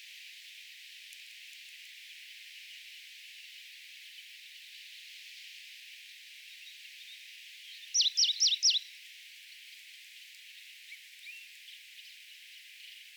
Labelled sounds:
Dusky Warbler (Phylloscopus fuscatus)
- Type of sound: song